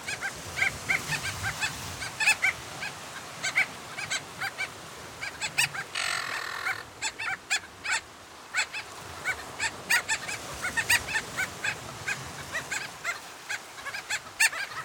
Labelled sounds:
Bridled Tern (Onychoprion anaethetus)
- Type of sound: call